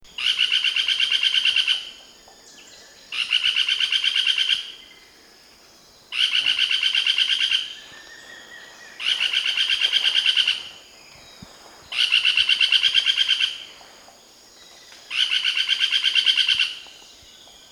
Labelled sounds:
Para Foliage-gleaner (Automolus paraensis)
- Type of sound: call
- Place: Cristalino Jungle Lodge, MT, Brazil
- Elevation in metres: 260
- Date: 2013-09-08 06:30
- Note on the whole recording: Calling from midstory of terra firme forest